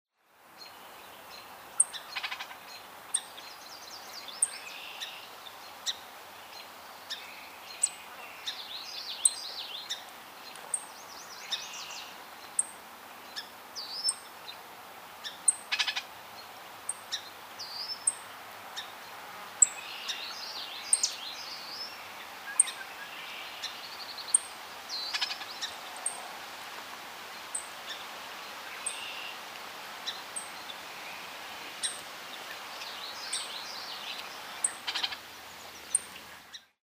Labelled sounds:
Baltimore Oriole (Icterus galbula)
- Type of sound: call
- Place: Dead Creek Wildlife Management Area, Addison, Vermont, United States
- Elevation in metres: 30
- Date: 2012-05-30 14:41